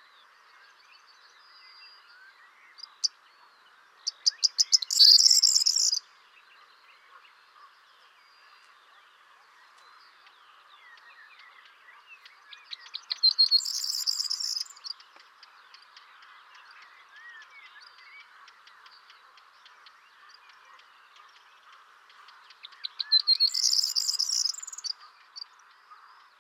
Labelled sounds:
Corn Bunting (Emberiza calandra)
- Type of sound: song